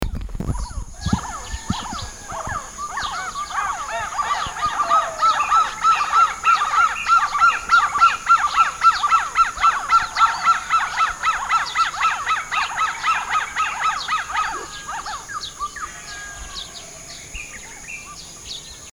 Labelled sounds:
Bushy-crested Hornbill (Anorrhinus galeritus)
- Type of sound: song
- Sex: female, male
- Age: adult
- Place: Kinabatangan District (near Kinabatangan), Bahagian Sandakan, Sabah, Malaysia
- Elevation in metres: 20
- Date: 2022-05-31 06:30